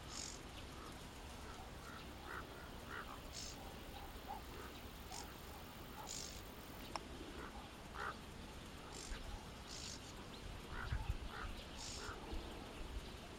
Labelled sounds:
Sedge Warbler (Acrocephalus schoenobaenus)
- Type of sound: call